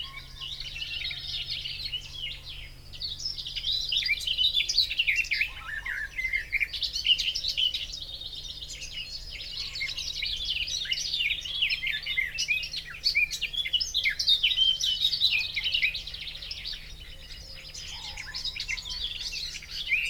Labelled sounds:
Garden Warbler (Sylvia borin)
- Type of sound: song